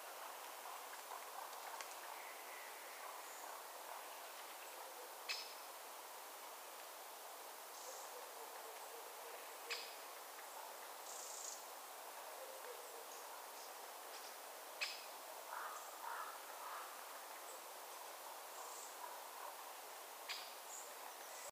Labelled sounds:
Great Spotted Woodpecker (Dendrocopos major)